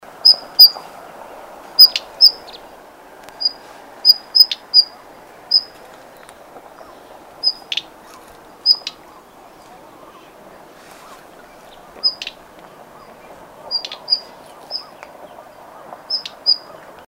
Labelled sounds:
Golden Bush Robin (Tarsiger chrysaeus)
- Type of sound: call
- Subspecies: chrysaeus
- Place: Narphung, Trashigang, Bhutan
- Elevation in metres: 2100
- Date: 2012-11-21 08:00
- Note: A pair seen, though briefly many times, in roadside vegetation on upper and lower bank moving back and forth. After playback of XC114992